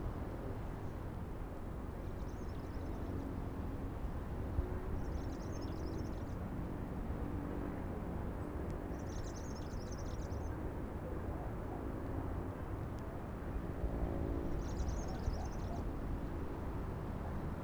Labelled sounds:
Black Flowerpiercer (Diglossa humeralis)
- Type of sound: song
- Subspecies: aterrima
- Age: adult
- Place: Itchimbia (near Quito), Metropolitan District of Quito, Pichincha, Ecuador
- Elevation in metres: 2900
- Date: 2023-12-21 16:00
- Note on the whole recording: patch of dense humid scrub